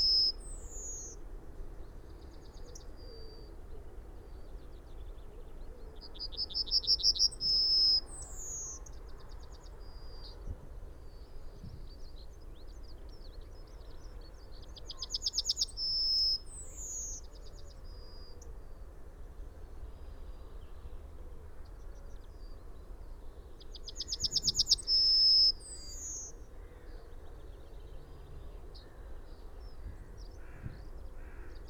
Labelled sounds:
Yellowhammer (Emberiza citrinella)
- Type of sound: song